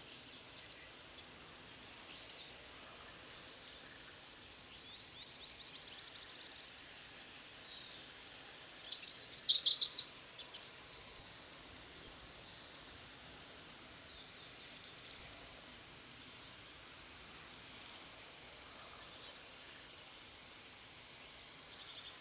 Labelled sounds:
Wilson's Warbler (Cardellina pusilla)